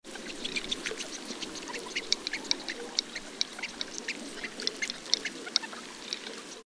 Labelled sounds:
Garganey (Spatula querquedula)
- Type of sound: song
- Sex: male
- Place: Nowy Złaków, Łowicz County, Łódź Voivodeship, Poland
- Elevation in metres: 80
- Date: 2014-04-13 17:00
- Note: Male following female beginning with whistling